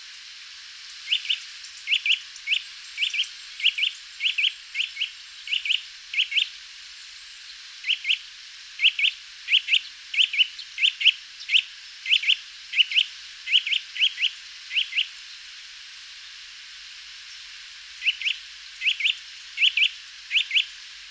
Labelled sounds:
Eurasian Nuthatch (Sitta europaea)
- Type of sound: call, song
- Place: Toulouse, Haute-Garonne, Occitanie, France
- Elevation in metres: 140
- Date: 2018-03-28 09:55
- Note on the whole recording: Tascam DR05 and Wildtronics parabole. Strong wind backnoise